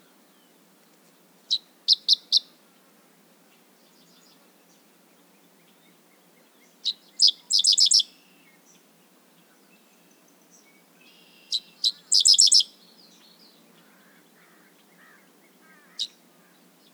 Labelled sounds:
Dickcissel (Spiza americana)
- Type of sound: song